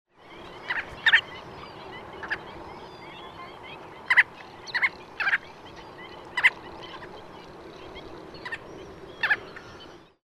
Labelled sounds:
Gull-billed Tern (Gelochelidon nilotica)
- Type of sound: call
- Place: Bundala Ramsar Wetland, Sri Lanka
- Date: 2016-03-27 11:00